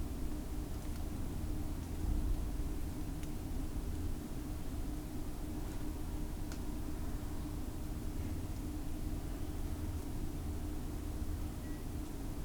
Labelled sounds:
Tawny Owl (Strix aluco)
- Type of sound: call